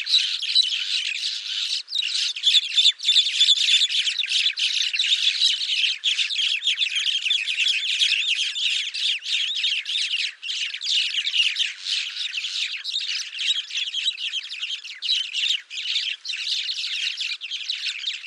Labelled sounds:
Collared Myna (Acridotheres albocinctus)